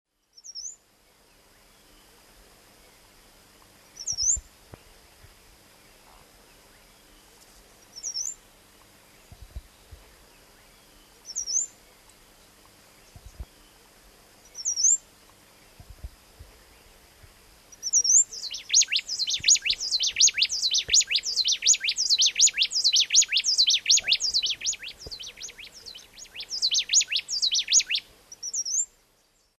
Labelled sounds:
Cabanis's Wren (Cantorchilus modestus)
- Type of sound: song
- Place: Montibelli, Nicaragua
- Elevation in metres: 500
- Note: short song phrases going into full-blown song